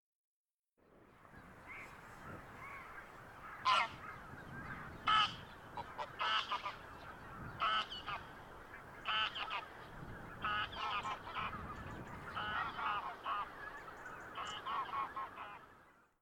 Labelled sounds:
Greylag Goose (Anser anser)
- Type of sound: flight call
- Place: Blankenberge Groenwaecke (near Blankenberge), West-Vlaanderen, Vlaanderen, Belgium
- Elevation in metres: 0
- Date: 2018-12-29 09:00
- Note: 2 in flight, ME66 + H5N